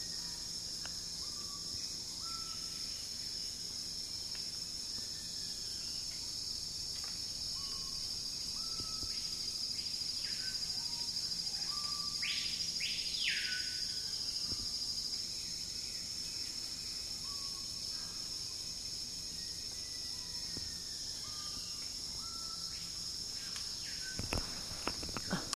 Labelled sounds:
Screaming Piha (Lipaugus vociferans)